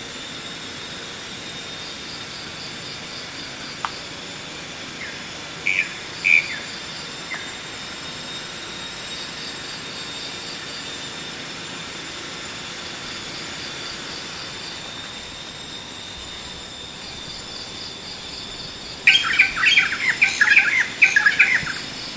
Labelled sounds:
Greater Racket-tailed Drongo (Dicrurus paradiseus)
- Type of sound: call